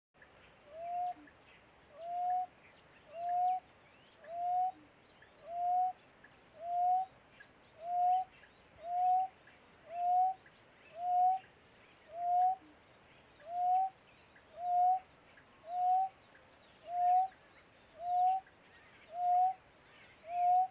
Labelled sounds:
Red-chested Flufftail (Sarothrura rufa)
- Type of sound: song
- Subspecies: rufa
- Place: kwakilusu, oloitoktok, Kenya
- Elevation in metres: 1400
- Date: 2020-05-25 09:55